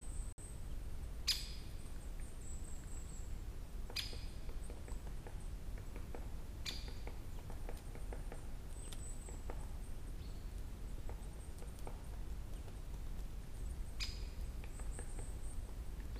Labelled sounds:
Great Spotted Woodpecker (Dendrocopos major)
- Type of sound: call
- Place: Dahme-Heideseen (near Heidesee), Brandenburg, Germany
- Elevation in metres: 50
- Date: 2014-10-01 08:50